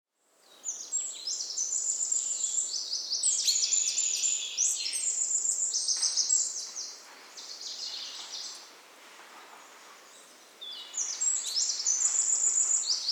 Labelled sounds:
Eurasian Wren (Troglodytes troglodytes)
- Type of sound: song
- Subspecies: hyrcanus
- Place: Makarud, Mazandaran Province, Iran
- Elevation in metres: 1400
- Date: 2022-04-20 08:40